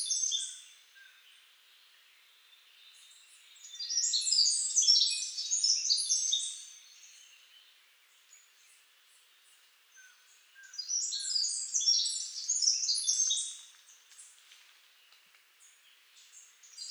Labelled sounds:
Rufous-browed Wren (Troglodytes rufociliatus)
- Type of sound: song